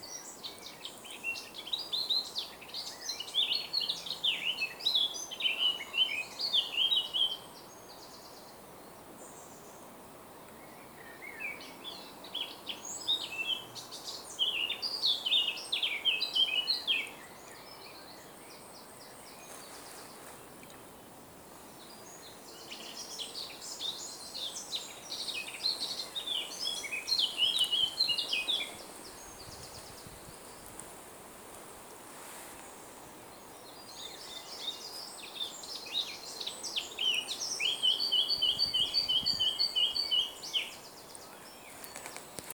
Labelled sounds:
Eurasian Blackcap (Sylvia atricapilla)